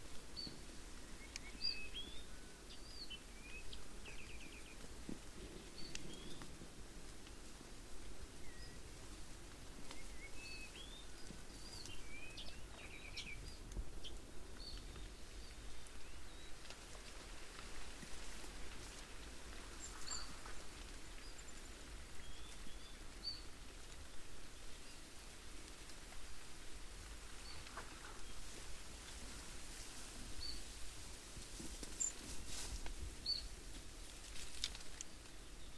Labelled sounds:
Dusky Crimsonwing (Cryptospiza jacksoni)
- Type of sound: call